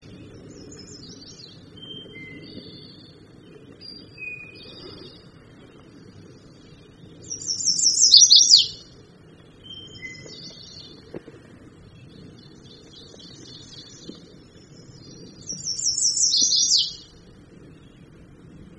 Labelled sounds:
Chestnut-sided Warbler (Setophaga pensylvanica)
- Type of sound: song
- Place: Roanoke, VA, United States
- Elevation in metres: 1000
- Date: 2005-05-30 7:00